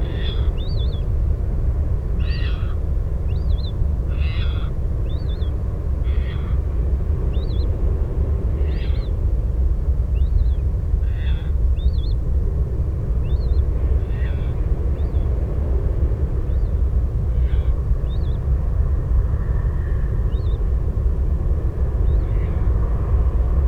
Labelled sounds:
Caspian Tern (Hydroprogne caspia)
- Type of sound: nocturnal flight call